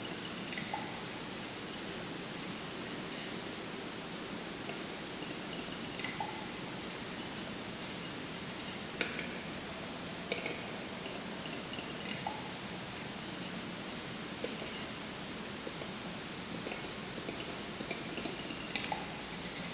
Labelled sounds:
Western Capercaillie (Tetrao urogallus)
- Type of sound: song